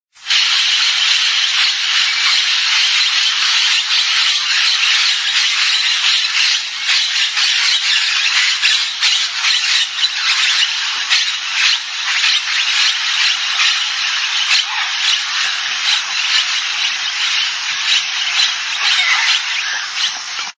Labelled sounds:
Blue-headed Parrot (Pionus menstruus)
- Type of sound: song
- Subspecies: menstruus
- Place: Colpa de Guacamayos, Blanquillo, Parque Nacional Manu, Madre de Dios, Peru
- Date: 2006-09-21